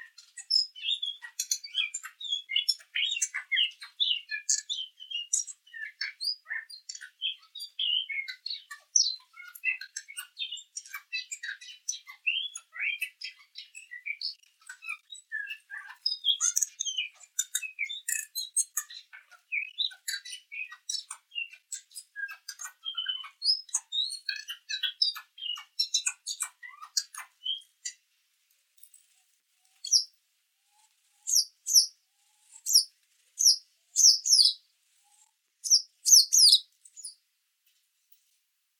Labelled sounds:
White-crowned Wheatear (Oenanthe leucopyga)